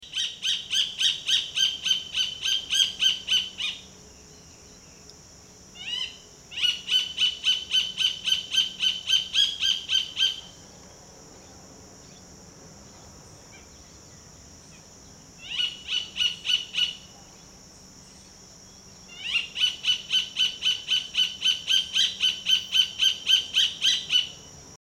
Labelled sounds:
Roadside Hawk (Rupornis magnirostris)
- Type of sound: Song
- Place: Omar Torrijos N.P., El Cope, Cocle province, Panama
- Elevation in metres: 600
- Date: 2012-09-28